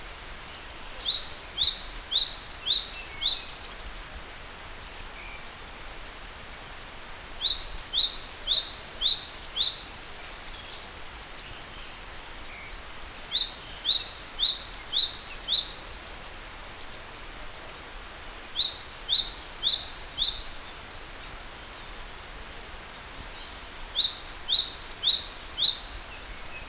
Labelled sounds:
Cinereous Tit (Parus cinereus)
- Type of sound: song
- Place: Cibodas Botanic Gardens, Java, Indonesia
- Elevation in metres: 1300
- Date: 1997-11-17 08:00
- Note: One high up in big tree, at upper edge of the gardens